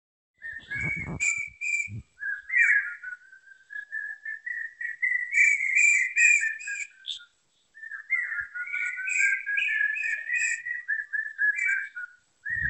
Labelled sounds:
Common Hawk-Cuckoo (Hierococcyx varius)
- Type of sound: call
- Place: Elanad, Thrissur, Kerala, India
- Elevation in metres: 80
- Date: 2017-04-12 06:15